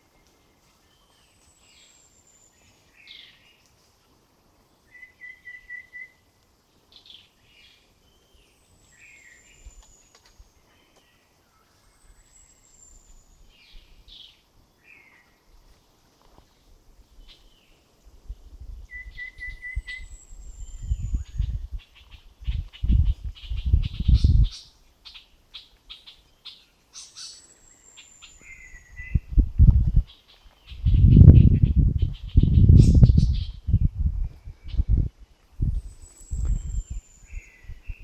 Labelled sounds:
Rufous-fronted Babbler (Cyanoderma rufifrons)
- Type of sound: song